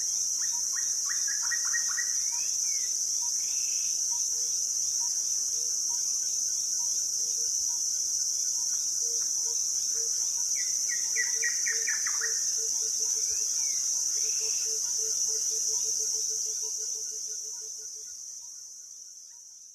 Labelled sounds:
Western Nicator (Nicator chloris)
- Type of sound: song